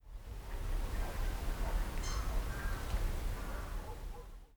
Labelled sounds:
Eurasian Coot (Fulica atra)
- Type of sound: call
- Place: Gmina Milicz, Milicz County, Lower Silesian Voivodeship, Poland
- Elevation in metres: 110
- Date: 2019-08-14 20:00
- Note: Big fish pond complex. Call from reed beds